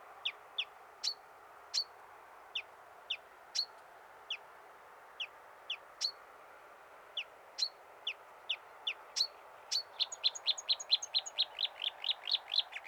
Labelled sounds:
Marsh Warbler (Acrocephalus palustris)
- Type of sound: song